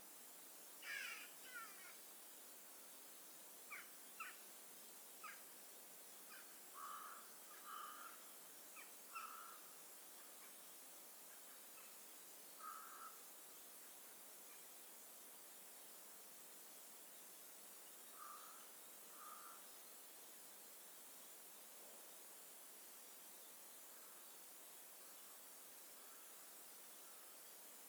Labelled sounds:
Rook (Corvus frugilegus)
- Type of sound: flight call
- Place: Bobingen / Schwettinger -in Bayern, Germany
- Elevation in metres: 516
- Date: 2020-10-23